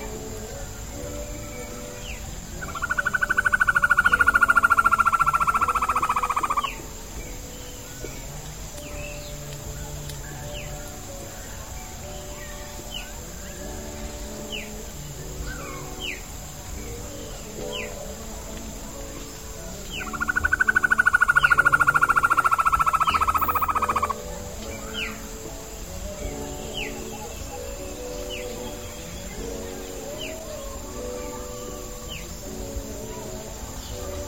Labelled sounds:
Masked Antpitta (Hylopezus auricularis)
- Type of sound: Song